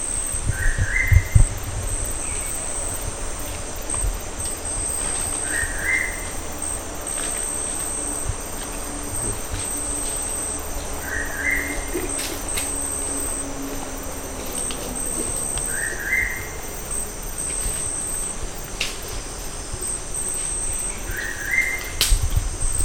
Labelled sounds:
Hooded Pitta (Pitta sordida)
- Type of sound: call
- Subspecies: novaeguineae
- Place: Nimbokrang, Papua, Indonesia
- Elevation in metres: 70
- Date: 2017-10-22